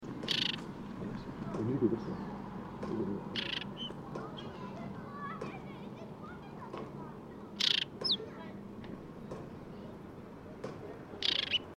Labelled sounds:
Little Rock Thrush (Monticola rufocinereus)
- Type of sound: call
- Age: adult
- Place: Tanomah Tourist Park, Aseer Province, Saudi Arabia
- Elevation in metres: 2300
- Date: 2022-08-18 12:00